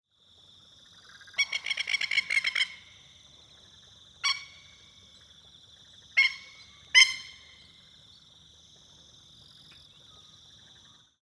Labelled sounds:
Masked Lapwing (Vanellus miles)
- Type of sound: call
- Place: Guyra, Armidale Regional Council, New South Wales, Australia
- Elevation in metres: 1300
- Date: 2022-02-19 07:00